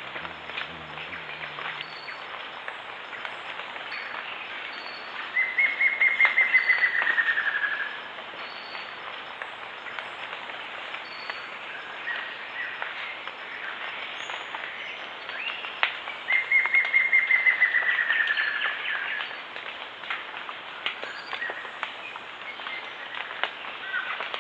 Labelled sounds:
Plain Antvireo (Dysithamnus mentalis)
- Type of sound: song